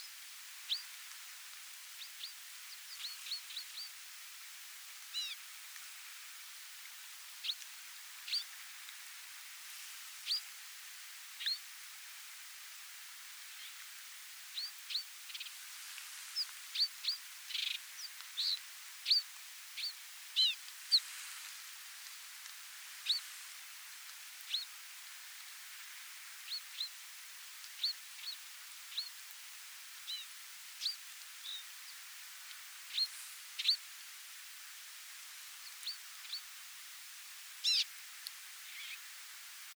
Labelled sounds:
White-winged Snowfinch (Montifringilla nivalis)
- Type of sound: song
- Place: Khinaliq, Quba, Azerbaijan
- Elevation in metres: 2200
- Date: 2022-02-28 08:30